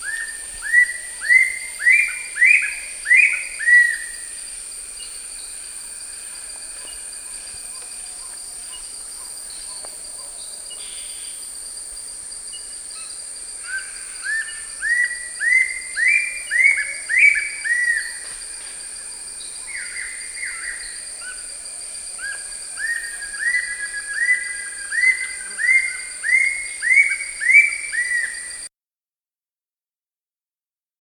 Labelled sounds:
White-eyed Attila (Attila bolivianus)
- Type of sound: song